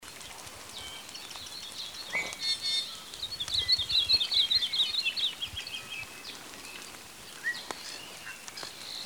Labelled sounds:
Hawaii Akepa (Loxops coccineus)
- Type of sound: song
- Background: Iiwi (Drepanis coccinea)
- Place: Hakalau NWR, E slope Mauna Kea, Hawai'i (Big Island), HA, United States
- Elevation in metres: 1900
- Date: 2007-03-25 12:40
- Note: Natural vocalizations from about 10m up in Ohi'a forest